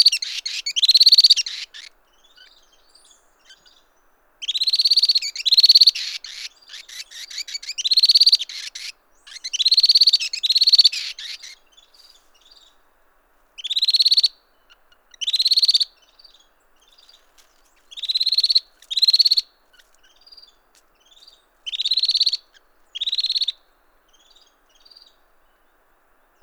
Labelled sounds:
Eye-ringed Thistletail (Asthenes palpebralis)
- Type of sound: song